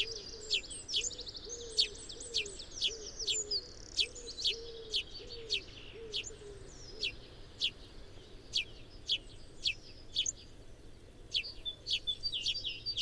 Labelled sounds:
Eurasian Tree Sparrow (Passer montanus)
- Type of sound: call